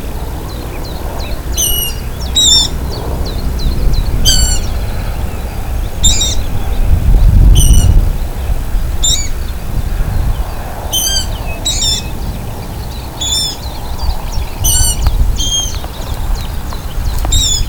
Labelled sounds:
Water Rail (Rallus aquaticus)